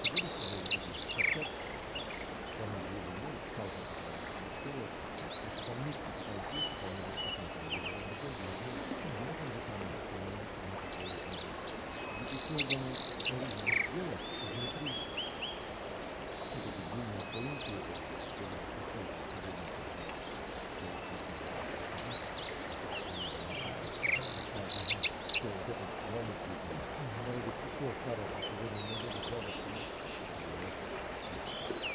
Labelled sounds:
Black-faced Bunting (Emberiza spodocephala)
- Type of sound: song